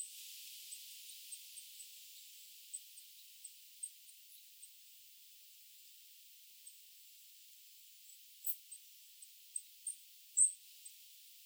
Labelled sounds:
Goldcrest (Regulus regulus)
- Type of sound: call